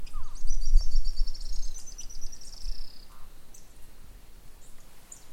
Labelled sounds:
Araucaria Tit-Spinetail (Leptasthenura setaria)
- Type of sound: song
- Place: Cachoeira Saltinho, Rio dos Cedros, Santa Catarina, Brazil
- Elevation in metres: 750
- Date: 2018-07-26 10:45
- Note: 2 birds foraging